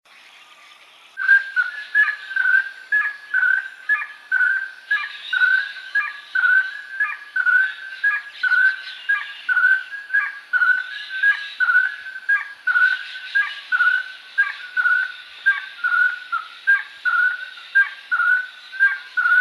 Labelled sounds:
Chestnut-headed Crake (Rufirallus castaneiceps)
- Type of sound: call, duet
- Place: Parque Estadual Chandless, Santa Rosa do Purus, Acre, Brazil
- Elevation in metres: 265
- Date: 2008-08-04 16:50
- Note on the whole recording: DCB 625-4, natural and after play-back, roots at 3:20, 3:34 and 3:56 minutes